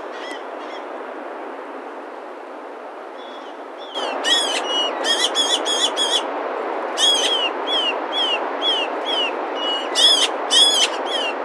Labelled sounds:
Southern Mountain Cacique (Cacicus chrysonotus)
- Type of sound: call